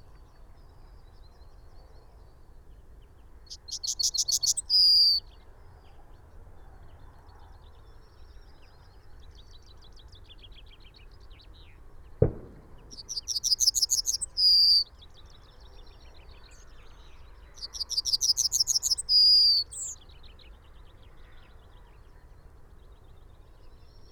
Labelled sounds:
Yellowhammer (Emberiza citrinella)
- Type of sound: song